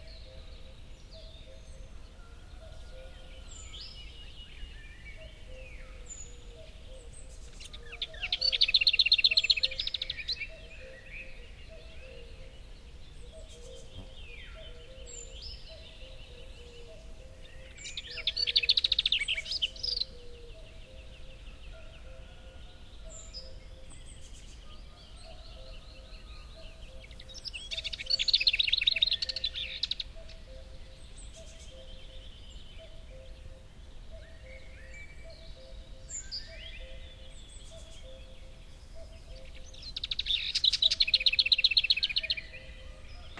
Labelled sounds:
Lesser Whitethroat (Curruca curruca)
- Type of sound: song